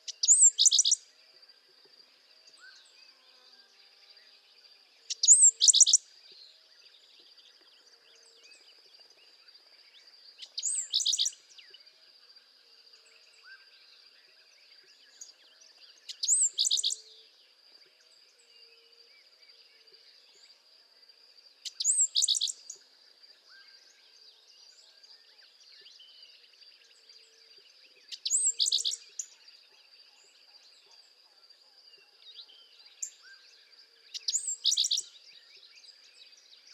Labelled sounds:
Five-striped Sparrow (Amphispizopsis quinquestriata)
- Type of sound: song